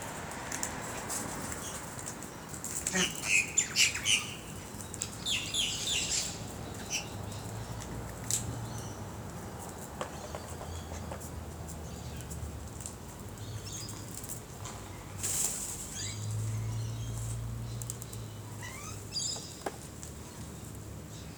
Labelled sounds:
Australian White Ibis (Threskiornis molucca)
- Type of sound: call